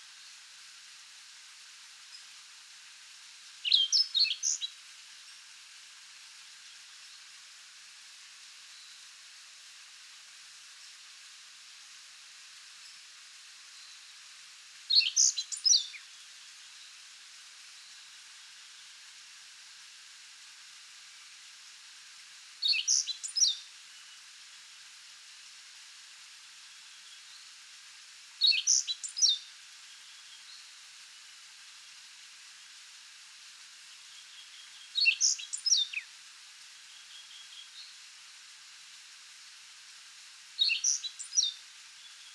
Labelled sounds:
Orange-billed Nightingale-Thrush (Catharus aurantiirostris)
- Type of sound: song